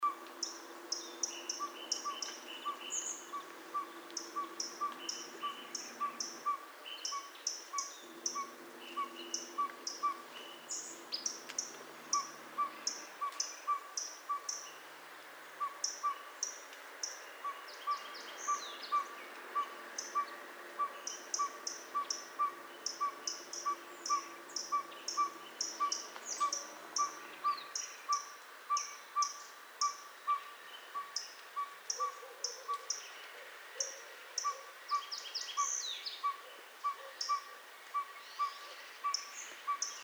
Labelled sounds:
Mountain Pygmy Owl (Glaucidium gnoma)
- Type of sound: call
- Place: Mesa El Campanero, Yécora, Sonora, Mexico
- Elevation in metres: 1900
- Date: 2013-08-16 06:50
- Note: Individual No 1, 1st recording